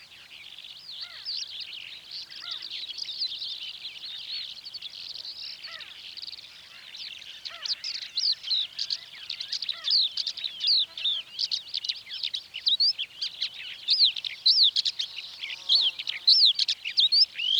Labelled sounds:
Pin-tailed Sandgrouse (Pterocles alchata)
- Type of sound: flight call
- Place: Campo de Belchite (near Codo), Zaragoza, Aragon, Spain
- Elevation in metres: 260
- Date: 2022-05-18 05:30